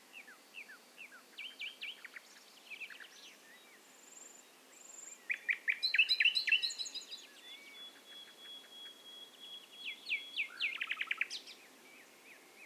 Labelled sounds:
Common Nightingale (Luscinia megarhynchos)
- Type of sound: song